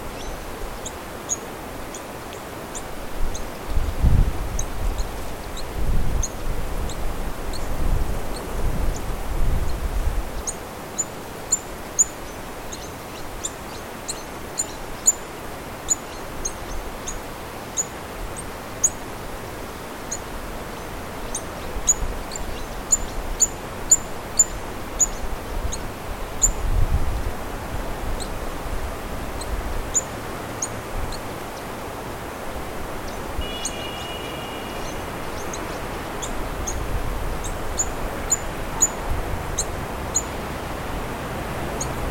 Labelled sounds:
Plain-tailed Warbling Finch (Microspingus alticola)
- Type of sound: call
- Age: adult
- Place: Rio Chonta, Valle de Sangal, Cajamarca, Peru
- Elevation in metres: 2900
- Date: 2020-09-19 12:00